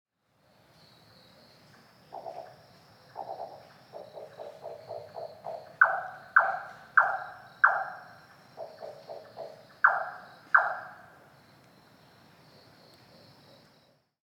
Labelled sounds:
Large-tailed Nightjar (Caprimulgus macrurus)
- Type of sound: song
- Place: Bardiya National Park, Bardiya, Lumbini Province, Nepal
- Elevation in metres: 170
- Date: 2023-02-27 03:30